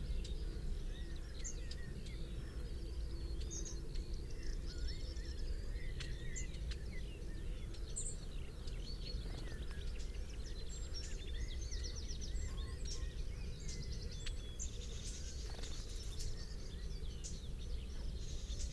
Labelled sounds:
Long-tailed Tit (Aegithalos caudatus)
- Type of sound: call